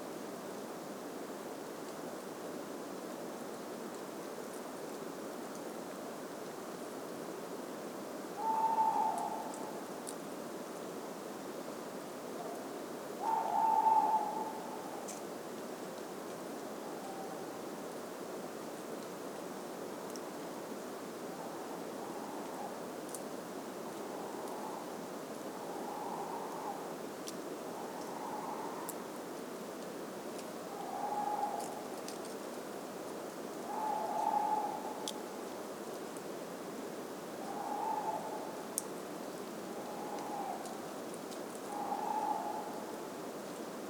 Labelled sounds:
Tawny Owl (Strix aluco)
- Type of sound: song